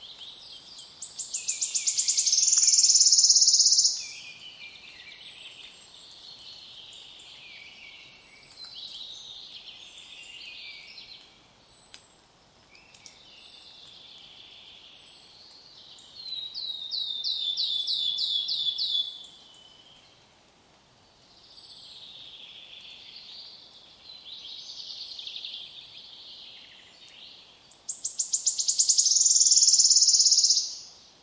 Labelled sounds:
Wood Warbler (Phylloscopus sibilatrix)
- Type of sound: song